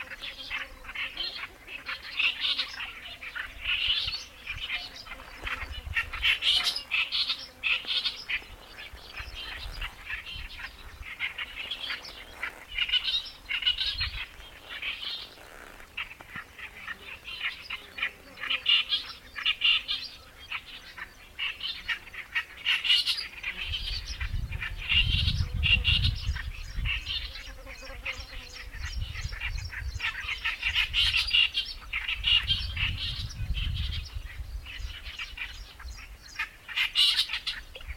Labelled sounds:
Clamorous Reed Warbler (Acrocephalus stentoreus)
- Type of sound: song